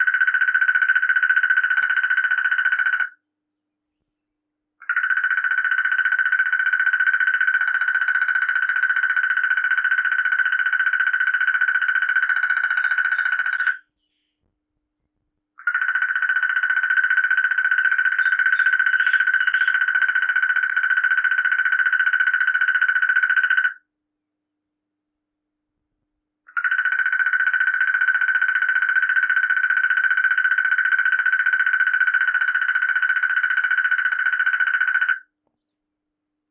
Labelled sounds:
Crested Barbet (Trachyphonus vaillantii)
- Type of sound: call
- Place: Klerksdorp, Southern DC, North West, South Africa
- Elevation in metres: 1300
- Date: 2018-12-04 06:00
- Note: Wind noise removed